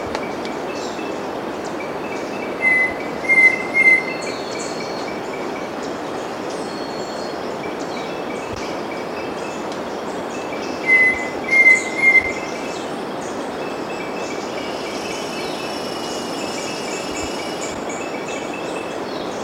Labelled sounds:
White-bellied Antpitta (Grallaria hypoleuca)